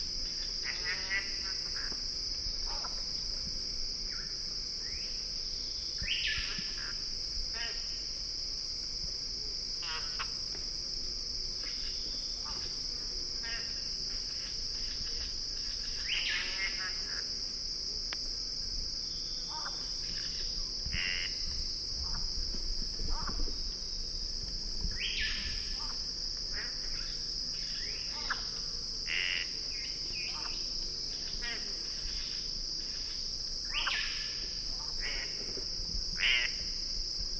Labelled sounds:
Yellow-faced Myna (Mino dumontii)
- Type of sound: call
- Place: Kota Waisai, Kabupaten Raja Ampat, Papua Barat, Indonesia
- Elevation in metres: 30
- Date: 2017-09-05 12:00